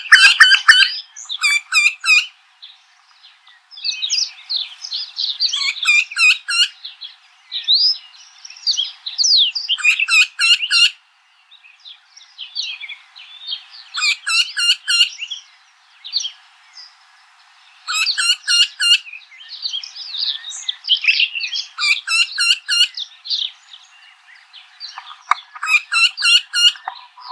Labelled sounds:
Red-throated Wryneck (Jynx ruficollis)
- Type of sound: call
- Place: Lichtenburg, Ngaka Modiri Molema, North West, South Africa
- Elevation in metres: 1500
- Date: 2018-12-01 05:00